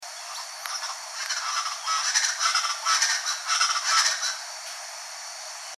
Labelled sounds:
Speckled Chachalaca (Ortalis guttata)
- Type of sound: song
- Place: Finca San Jorge, Morelia/Caquetá, Colombia
- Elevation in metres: 240
- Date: 2020-05-07 06:00